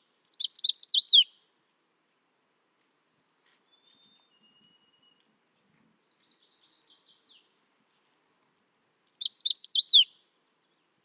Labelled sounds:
Magnolia Warbler (Setophaga magnolia)
- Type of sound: song